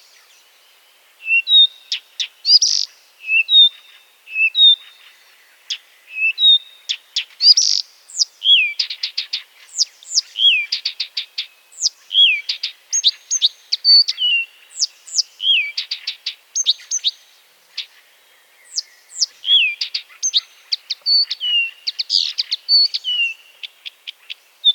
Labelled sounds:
Blyth's Reed Warbler (Acrocephalus dumetorum)
- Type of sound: song